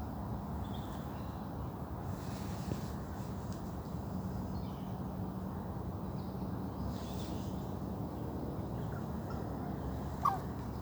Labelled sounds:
Silver-backed Butcherbird (Cracticus argenteus)